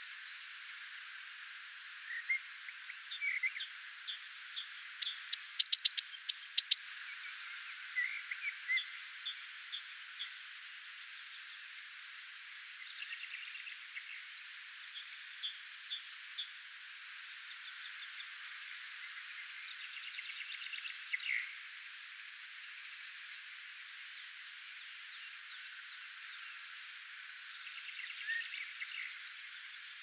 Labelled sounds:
Great Tit (Parus major)
- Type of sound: call